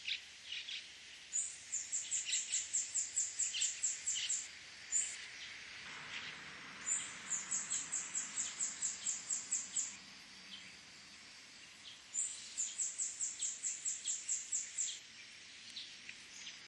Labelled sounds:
White-chinned Sapphire (Chlorestes cyanus)
- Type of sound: song
- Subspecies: griseiventris
- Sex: male
- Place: Ubatuba, São Paulo, Brazil
- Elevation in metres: 200
- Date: 2016-11-06 13:27
- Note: ** Som recentemente identificado ** A vocalização em questão trata-se da sequência aguda e repetitiva , acima dos 5khz . A ave foi registrada às margens da rodovia BR-101 , numa mata de encosta à cerca de 150-200 metros de altitude , em uma região com vegetação preservada , apesar de haver vilas por perto . O canto vinha de dentro de emaranhados de vegetação, próximo de pequenos córregos que cortam a mata . Era um dia chuvoso , e na ocasião estava bastante nublado . Ao fundo ouve-se Pionus maximiliani , Ramphocelus bresilius e Vireo olivaceous . Preciso da ajuda na identificação desta espécie , se alguém puder ajudar , ficarei muito grato !